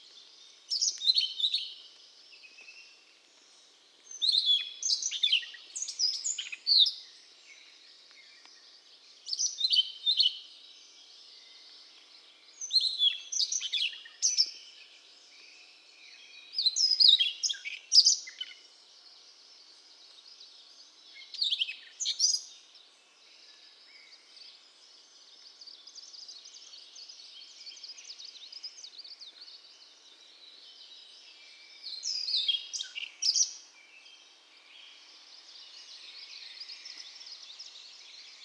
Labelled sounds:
Siberian Rubythroat (Calliope calliope)
- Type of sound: song